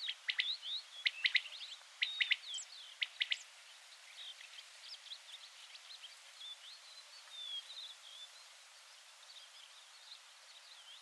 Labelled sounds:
Common Quail (Coturnix coturnix)
- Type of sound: song